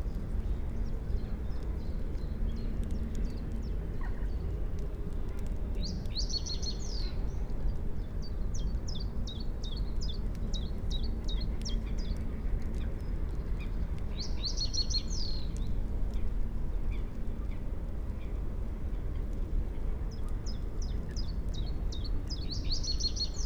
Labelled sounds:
Common Reed Bunting (Emberiza schoeniclus)
- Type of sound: song